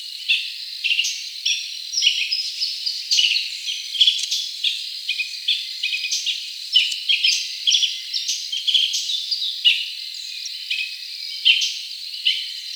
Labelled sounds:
Yellow-streaked Greenbul (Phyllastrephus flavostriatus)
- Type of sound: call
- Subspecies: uzungwensis
- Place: Vikongwa camp and general area, Ndundulu, Udzungwa Mts, Tanzania
- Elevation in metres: 1385
- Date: 2018-11-02 08:09